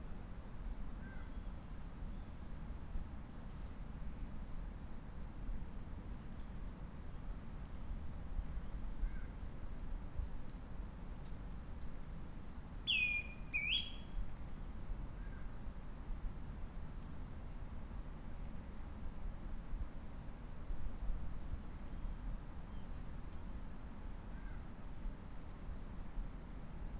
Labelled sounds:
Greenish Schiffornis (Schiffornis virescens)
- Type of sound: song